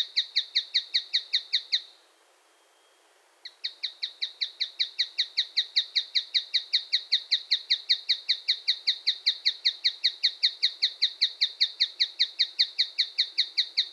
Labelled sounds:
Mouse-colored Tapaculo (Scytalopus speluncae)
- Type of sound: song